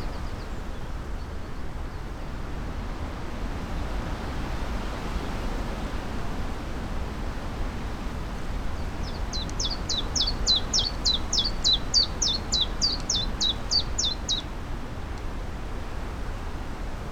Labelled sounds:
Common Chiffchaff (Phylloscopus collybita)